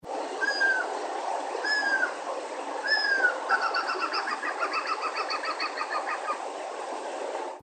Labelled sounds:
Great Spotted Cuckoo (Clamator glandarius)
- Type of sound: nocturnal flight call
- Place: Arrondissement d'Arles (near Arles), Bouches-du-Rhône, Provence-Alpes-Côte d'Azur, France
- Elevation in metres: 0
- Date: 2024-03-17 21:05